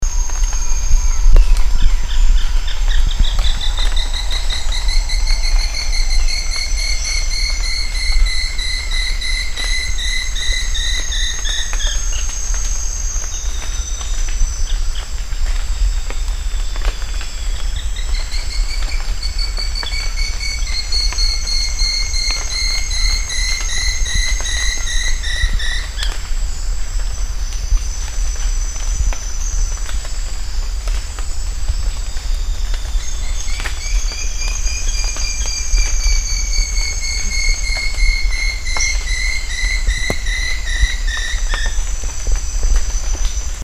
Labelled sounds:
Long-tailed Woodcreeper (Deconychura longicauda)
- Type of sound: song
- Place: Jaci-Paraná, Porto Velho, Rondônia, Brazil
- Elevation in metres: 120
- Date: 2013-04-01 08:12
- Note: Terra firme forest. Bird very excited after playback, emitted this different song